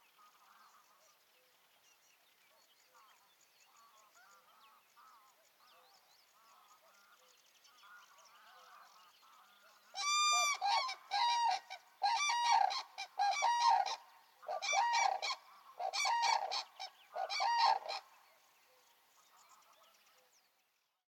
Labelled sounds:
Common Crane (Grus grus)
- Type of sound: duet